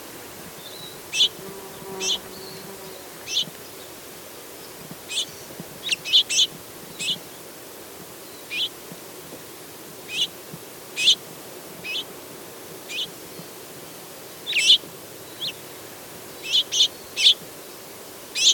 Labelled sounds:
House Finch (Haemorhous mexicanus)
- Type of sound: begging call
- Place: La Verne, Los Angeles County, California, United States
- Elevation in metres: 480
- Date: 2019-08-03 12:26
- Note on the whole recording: Begging calls recorded at a range of about 7 meters while the fledgling was perched next to an adult male. Equipment: Olympus LS-10S, Sennheiser ME62, and a Telinga 22 inch parabola hand-held. Edits: trimmed and normalized to -3 dB